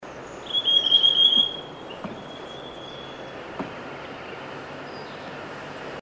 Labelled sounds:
Rufous Sibia (Heterophasia capistrata)
- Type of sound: song
- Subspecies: bayleyi
- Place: Wangdue Valley, Bhutan
- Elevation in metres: 1800
- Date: 2012-11-08 10:00